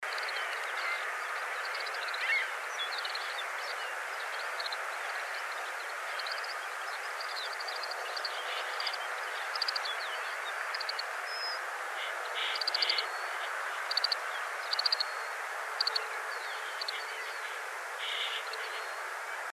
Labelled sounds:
Smith's Longspur (Calcarius pictus)
- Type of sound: flight call
- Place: Orland Grassland, Cook County, Illinois, United States
- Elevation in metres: 220
- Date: 2016-04-19 06:54
- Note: Rattle calls from a small flock of ~10 birds in flight. The calls start off soft and distant, but increase in volume as the flock approaches more closely